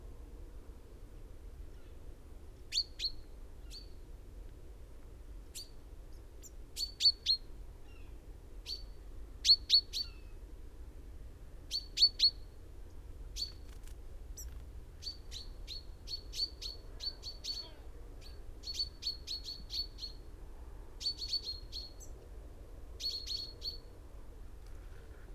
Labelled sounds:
Common Chaffinch (Fringilla coelebs)
- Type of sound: call
- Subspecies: coelebs
- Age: adult
- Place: Ryedale District (near Helperthorpe), North Yorkshire, England, United Kingdom
- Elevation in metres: 80
- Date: 2022-01-26 07:54